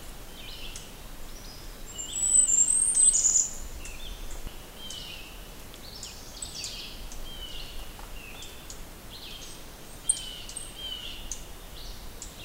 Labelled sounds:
Blackburnian Warbler (Setophaga fusca)
- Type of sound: song